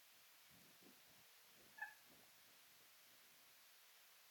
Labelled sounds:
Common Moorhen (Gallinula chloropus)
- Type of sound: nocturnal flight call
- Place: Augan, Morbihan, Bretagne, France
- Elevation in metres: 90
- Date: 2020-03-28 01:00